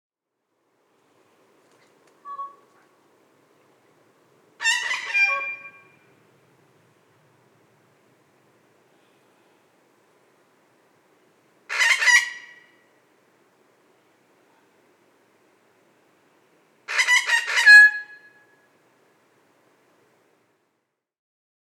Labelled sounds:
Black Currawong (Strepera fuliginosa)
- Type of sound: song
- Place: Cradle Mountain, Kentish Council, Tasmania, Australia
- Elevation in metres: 900
- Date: 2020-11-26 07:00